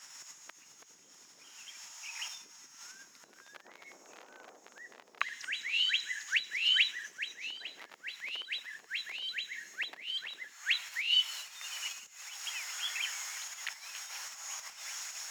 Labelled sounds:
Stone Partridge (Ptilopachus petrosus)
- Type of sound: call
- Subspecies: petrosus
- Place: Shai Hills Resource Reserve, Ghana
- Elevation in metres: 80
- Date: 2018-04-24 08:00
- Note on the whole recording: Two individuals in bushes about 10 meters away, calling while feeding